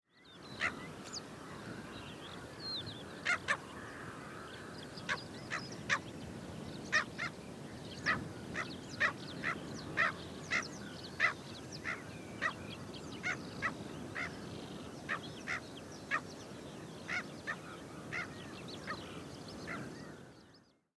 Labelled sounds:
Slender-billed Gull (Chroicocephalus genei)
- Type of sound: flight call
- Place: Bandar-e Torkman, Golestan Province, Iran
- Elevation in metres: -30
- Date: 2022-04-25 11:00